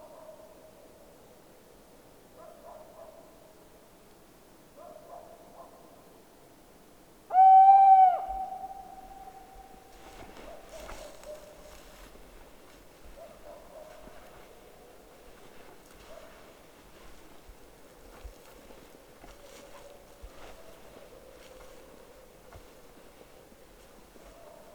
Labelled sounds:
Tawny Owl (Strix aluco)
- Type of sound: call